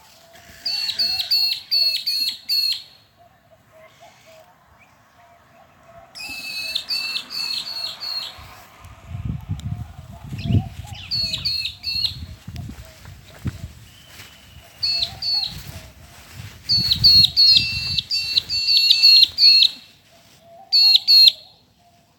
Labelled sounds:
Magpie-lark (Grallina cyanoleuca)
- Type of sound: song
- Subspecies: neglecta
- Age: adult
- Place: Nightcliff, Darwin Municipality, Northern Territory, Australia
- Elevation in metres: 10
- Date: 2022-04-15 07:35